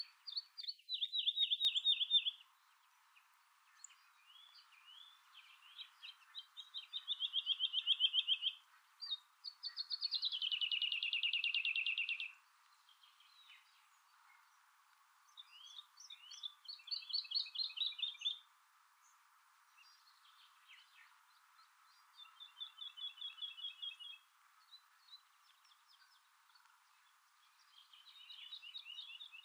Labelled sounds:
Woodlark (Lullula arborea)
- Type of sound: song
- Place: Oder-Spree (near Storkow (Mark)), Brandenburg, Germany
- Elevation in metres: 40
- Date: 2020-03-23 08:26